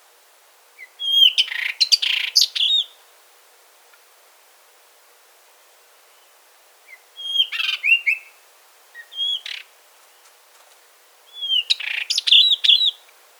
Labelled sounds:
Little Rock Thrush (Monticola rufocinereus)
- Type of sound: song